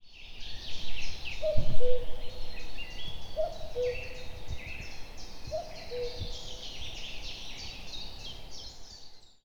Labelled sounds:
Common Cuckoo (Cuculus canorus)
- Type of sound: flight call, song
- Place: Kirikuküla, Tõrva Rural Municipality, Valga maakond, Estonia
- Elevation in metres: 100
- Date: 2023-05-23 05:00